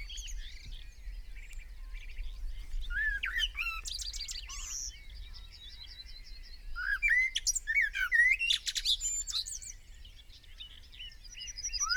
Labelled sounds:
Yellowhammer (Emberiza citrinella)
- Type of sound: song